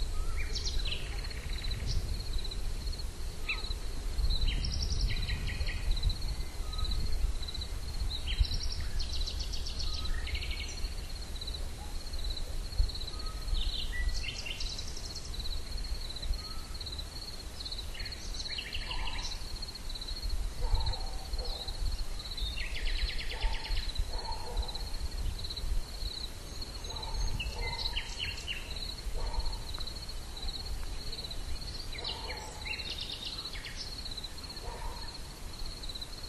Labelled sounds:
Common Nightingale (Luscinia megarhynchos)
- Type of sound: song